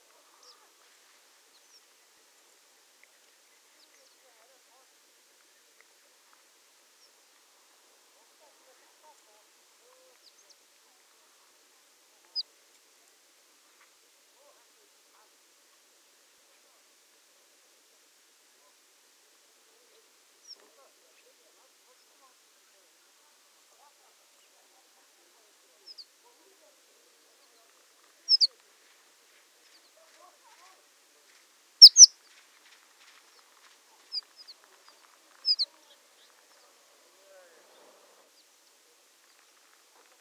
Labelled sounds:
Horned Lark (Eremophila alpestris)
- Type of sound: flight call
- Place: Chandmani, Khovd, Mongolia
- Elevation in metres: 3400
- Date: 2022-10-02 07:30